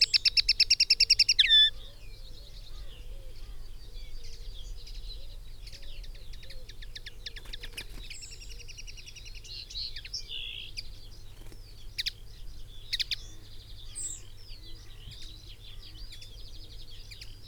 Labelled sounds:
Common Linnet (Linaria cannabina)